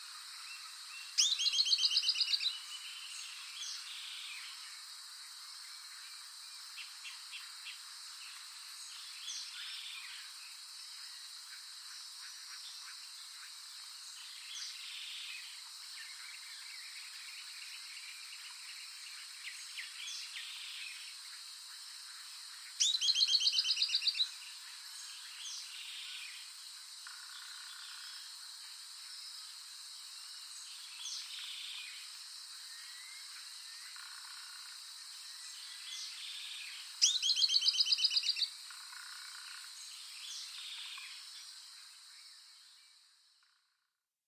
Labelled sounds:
Southern Beardless Tyrannulet (Camptostoma obsoletum)
- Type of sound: song
- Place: Reserva Ecológica de Guapi Açu (REGUA), RJ, Brazil
- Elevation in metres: 30
- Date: 2015-08-22 07:00